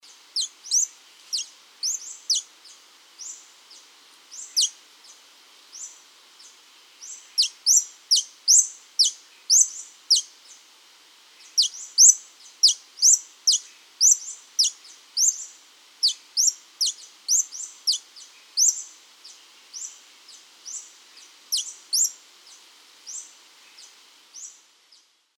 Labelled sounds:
Scale-throated Hermit (Phaethornis eurynome)
- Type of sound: song
- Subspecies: eurynome
- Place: Serra dos Orgaos National Park. Teresopolis, Brazil
- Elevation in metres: 1250
- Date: 2000-07-12 08:20
- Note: Pedra do Sino trail. Montane forest. One bird near the microphone and another a little further away